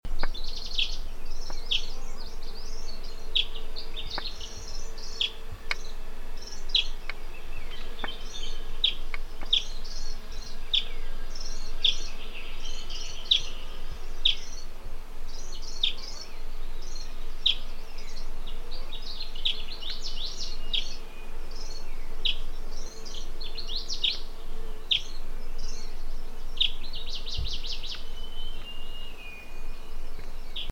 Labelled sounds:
Grey-crowned Warbler (Phylloscopus tephrocephalus)
- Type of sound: call
- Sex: male
- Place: nr Wanmu Dujuanyan, east of Lijiang, Yunnan, China
- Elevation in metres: 2700
- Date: 2012-06-10 12:45